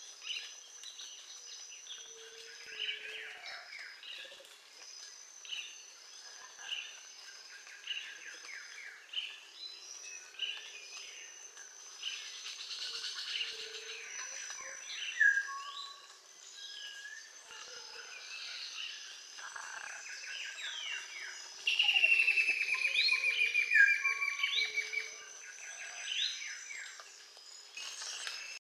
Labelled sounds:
Straight-billed Woodcreeper (Dendroplex picus)